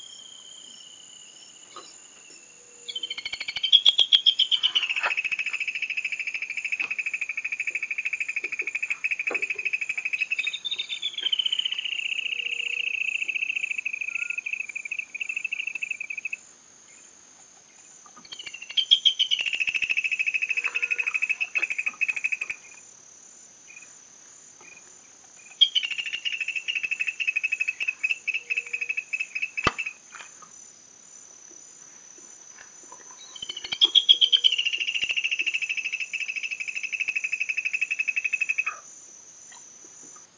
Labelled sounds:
Russet-crowned Crake (Rufirallus viridis)
- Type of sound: song